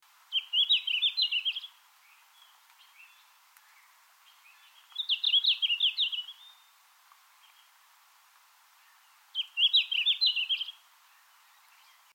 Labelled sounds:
Red-flanked Bluetail (Tarsiger cyanurus)
- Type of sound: song
- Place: Kuusamo, Koillismaa, Northern Ostrobothnia, Finland
- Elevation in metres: 260
- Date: 2016-06-08 16:00